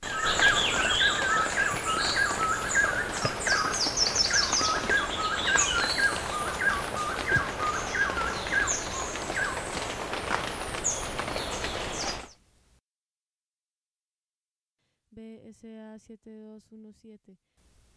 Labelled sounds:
Chestnut Wood Quail (Odontophorus hyperythrus)
- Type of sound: song
- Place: PNN Cueva de los Guácharos, Acevedo, Huila, Colombia
- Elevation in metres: 1810
- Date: 2001-11-01